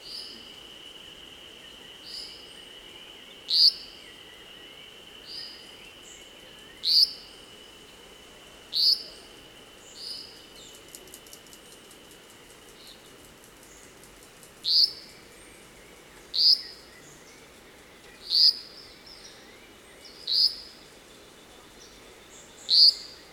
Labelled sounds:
Yellow-olive Flatbill (Tolmomyias sulphurescens)